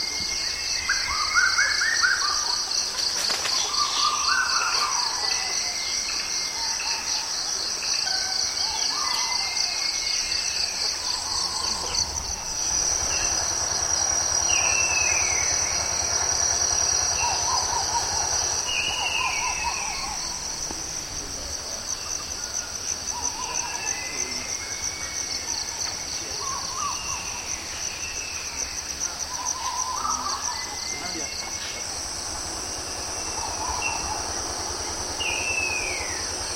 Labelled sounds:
Black-billed Koel (Eudynamys melanorhynchus)
- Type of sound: song
- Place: Tangkoko Nature Reserve, Sulawesi, Indonesia
- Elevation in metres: 10
- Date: 2013-09-20 05:00